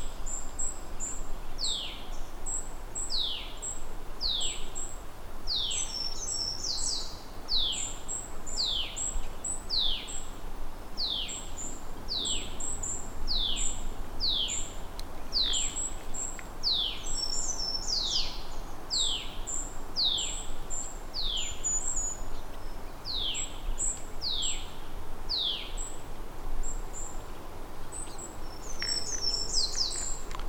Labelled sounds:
Hutton's Vireo (Vireo huttoni)
- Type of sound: song